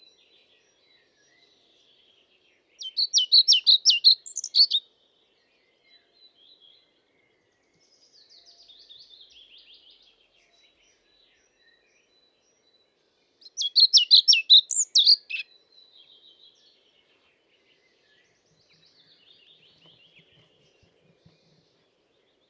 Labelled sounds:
European Pied Flycatcher (Ficedula hypoleuca)
- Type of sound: song